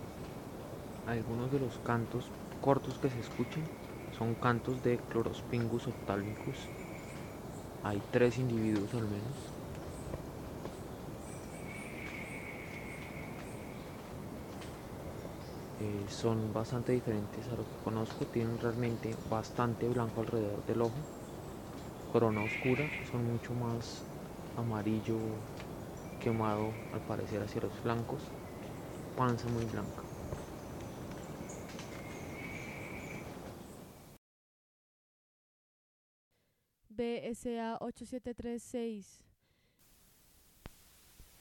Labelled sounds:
Common Bush Tanager (Chlorospingus flavopectus)